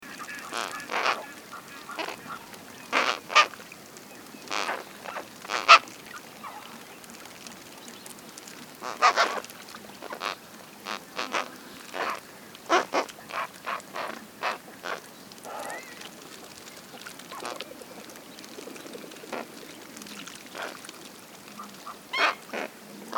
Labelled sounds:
Lesser Flamingo (Phoeniconaias minor)
- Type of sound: call
- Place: Lake Manyara National Park, road loop to lake, Babati, Arusha, Tanzania
- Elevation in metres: 950
- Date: 2017-10-31 08:16